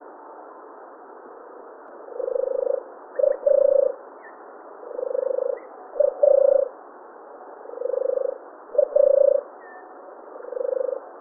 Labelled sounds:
European Turtle Dove (Streptopelia turtur)
- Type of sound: song
- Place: Latrille, Pyrénées-Atlantiques, Aquitaine, France
- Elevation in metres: 190
- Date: 2013-07-05 11:30